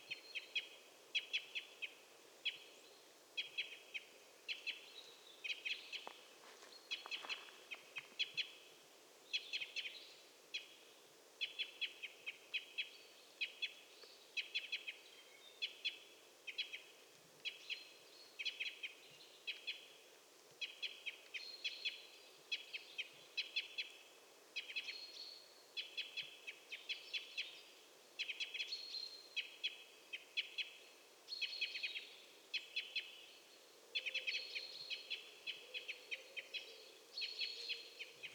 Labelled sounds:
Red Crossbill (Loxia curvirostra)